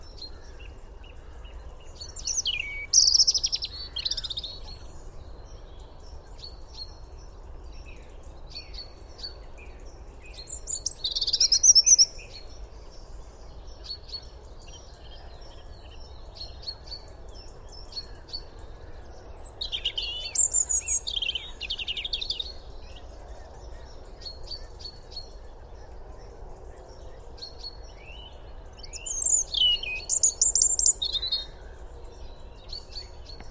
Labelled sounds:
European Robin (Erithacus rubecula)
- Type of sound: song
- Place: Petit-Mars, Loire-Atlantique, Pays de la Loire, France
- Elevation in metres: 10
- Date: 2016-01-09 09:00